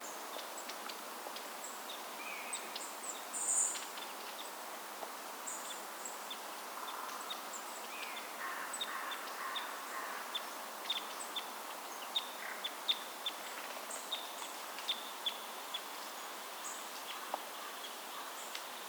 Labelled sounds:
Red Crossbill (Loxia curvirostra)
- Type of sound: flight call
- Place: Dunes of Texel National Park (near Den Burg), Texel, North Holland, Netherlands
- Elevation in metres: 10
- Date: 2013-11-17 12:00
- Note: type 'K2'